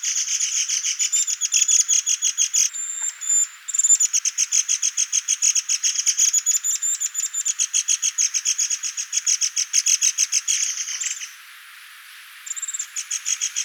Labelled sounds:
Beautiful Sibia (Heterophasia pulchella)
- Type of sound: alarm call, call
- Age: adult
- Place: Mid Elevation, Mishmi Hills, Arunachal Pradesh, India
- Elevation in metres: 1900
- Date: 2024-02-07 11:30
- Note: excitement calls of at least 2 birds